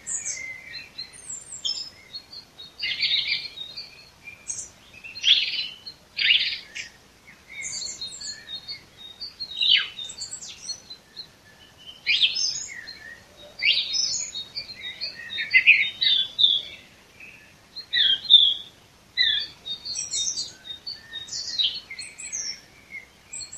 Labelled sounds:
Song Thrush (Turdus philomelos)